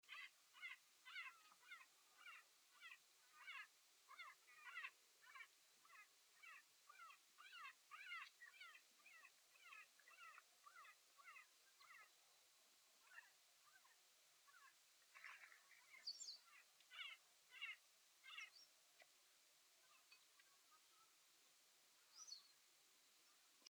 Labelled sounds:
Caspian Gull (Larus cachinnans)
- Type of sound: call
- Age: adult
- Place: Shanghai, Shang Hai Shi, China
- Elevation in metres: 0
- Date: 2023-02-19 07:55